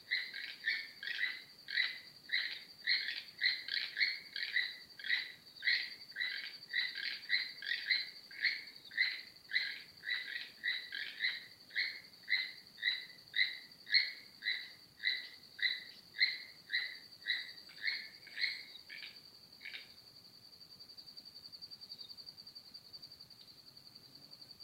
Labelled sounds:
Keel-billed Toucan (Ramphastos sulfuratus)
- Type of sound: song